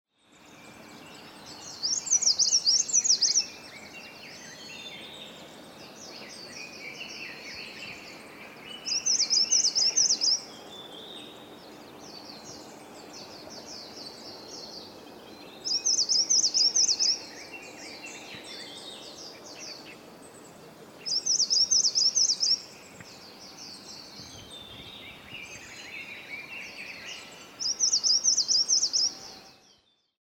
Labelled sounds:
Kloss's Leaf Warbler (Phylloscopus ogilviegranti)
- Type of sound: song
- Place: Xi Shan, Kunming, China
- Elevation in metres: 2150
- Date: 2008-05-20 08:30
- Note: ID'd by J. Martinez in the mystery forum